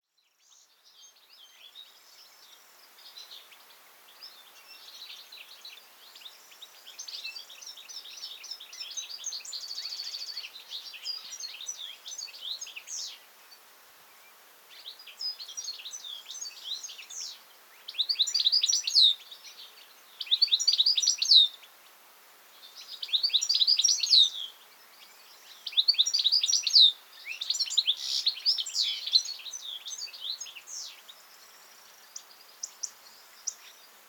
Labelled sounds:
European Goldfinch (Carduelis carduelis)
- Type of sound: song
- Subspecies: parva
- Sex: male
- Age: adult
- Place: Valle del Guadiato (near Villaviciosa de Córdoba), Córdoba, Andalucía, Spain
- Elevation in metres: 320
- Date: 2022-05-26
- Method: in the hand